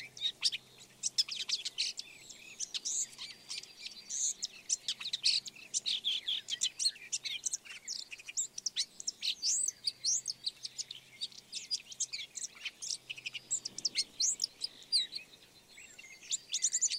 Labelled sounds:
Red-backed Shrike (Lanius collurio)